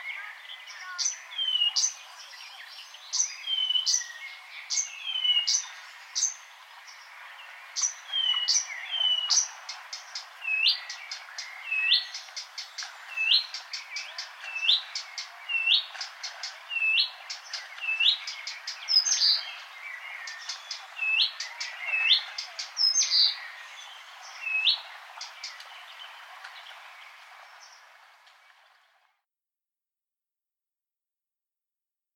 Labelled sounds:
Blyth's Reed Warbler (Acrocephalus dumetorum)
- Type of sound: song